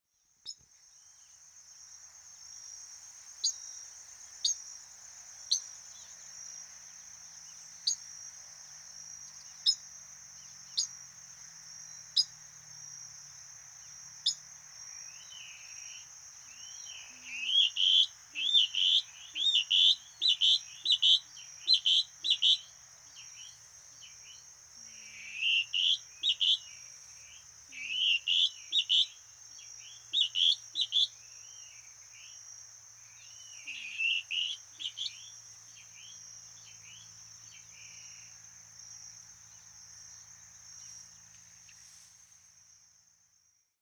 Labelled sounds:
Plumbeous Rail (Pardirallus sanguinolentus)
- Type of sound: call, song
- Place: Guaratiba, Rio de Janeiro, RJ, Brazil
- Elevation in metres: 10
- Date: 2020-11-07 08:55